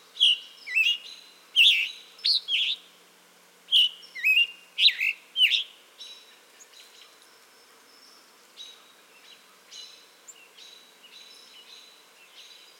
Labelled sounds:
Scarlet Tanager (Piranga olivacea)